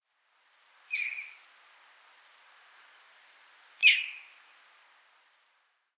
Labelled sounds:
Green Heron (Butorides virescens)
- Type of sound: call, flight call
- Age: adult
- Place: Ocean Breeze Hotel, Bonaire, Netherlands
- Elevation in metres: 0
- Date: 2021-07-31 07:03